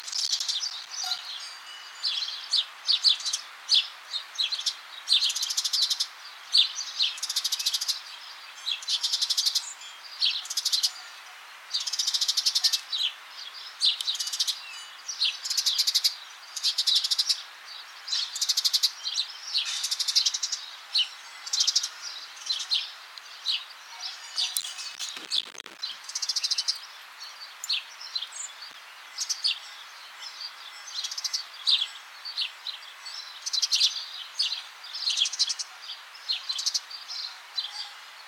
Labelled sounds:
Italian Sparrow (Passer italiae)
- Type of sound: call, song
- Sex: female, male
- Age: adult
- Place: Ambrì Piotta, Stazione (near Quinto TI), Bezirk Leventina, Tessin, Switzerland
- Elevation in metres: 1000
- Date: 2022-07-03 08:40
- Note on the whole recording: flock of hybrid italiae x domesticus birds. Most male birds strongly resemble domesticus, but many with whiter cheeks and some with just a little grey on the head. No pure italiae seen